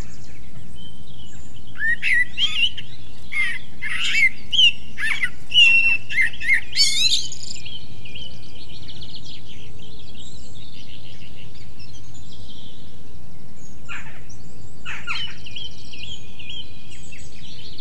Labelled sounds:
Common Blackbird (Turdus merula)
- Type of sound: song